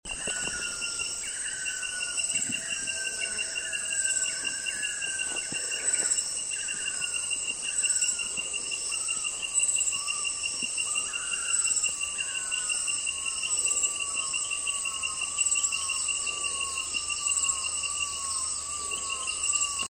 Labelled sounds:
Olive Long-tailed Cuckoo (Cercococcyx olivinus)
- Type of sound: alarm call, song
- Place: Abrafo Forest, Ghana
- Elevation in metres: 170
- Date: 2015-03-27 16:30
- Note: 4 birds were calling and this first series was an excitement call, followed later by one bird singing